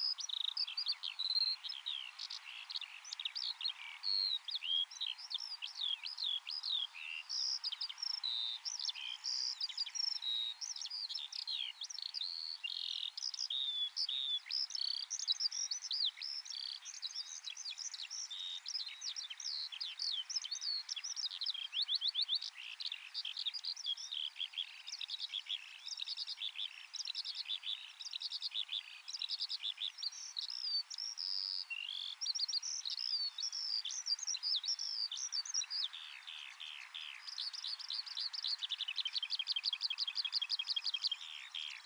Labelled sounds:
Eurasian Skylark (Alauda arvensis)
- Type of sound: song